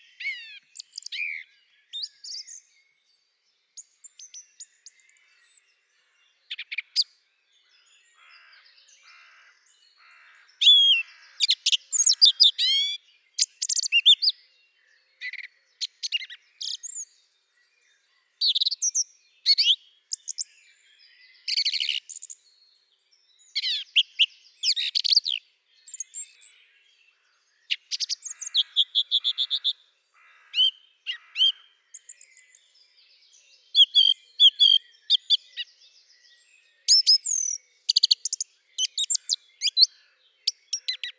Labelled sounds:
Song Thrush (Turdus philomelos)
- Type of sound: song